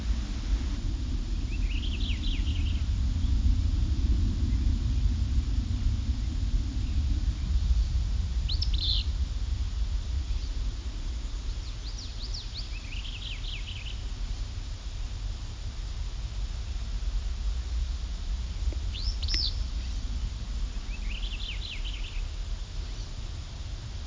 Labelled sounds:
Willow Flycatcher (Empidonax traillii)
- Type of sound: song
- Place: Burleigh Murray State Park, Half Moon Bay, San Mateo County, California, United States
- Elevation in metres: 90
- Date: 2017-06-26 17:39